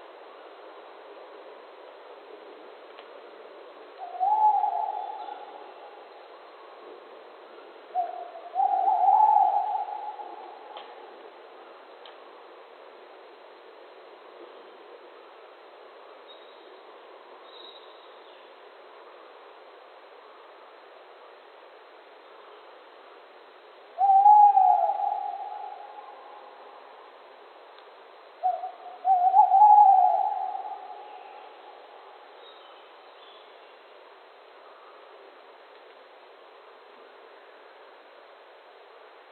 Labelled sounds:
Tawny Owl (Strix aluco)